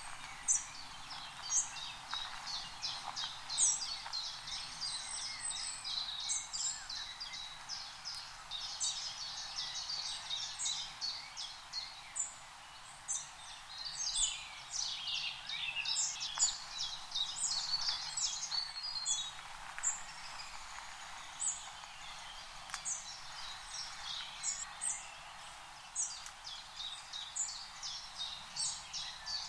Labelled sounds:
Spotted Flycatcher (Muscicapa striata)
- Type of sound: call